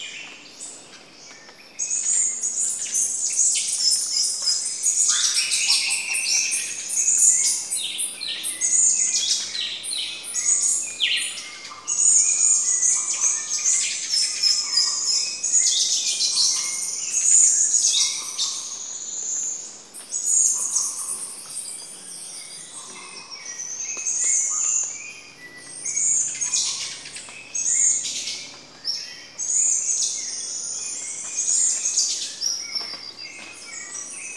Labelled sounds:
Ochre-breasted Tanager (Chlorothraupis stolzmanni)
- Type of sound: call
- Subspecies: stolzmanni
- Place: Milpe Garden, Ecuador
- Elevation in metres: 400
- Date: 2017-11-01 07:30